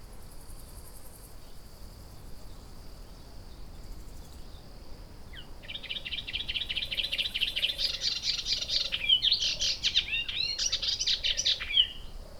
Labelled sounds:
Melodious Warbler (Hippolais polyglotta)
- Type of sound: song